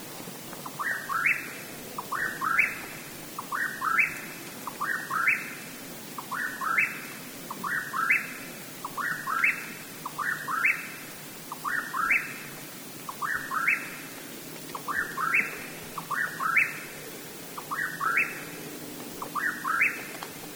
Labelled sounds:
Mexican Whip-poor-will (Antrostomus arizonae)
- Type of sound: song